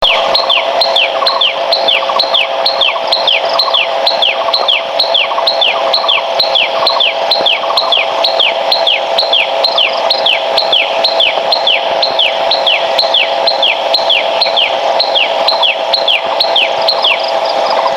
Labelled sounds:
Common Tailorbird (Orthotomus sutorius)
- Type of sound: call
- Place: Gwa (near Ya Haing Ku Toet), Thandwe District, Rakhine, Myanmar
- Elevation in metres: 50
- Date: 2015-11-27 07:30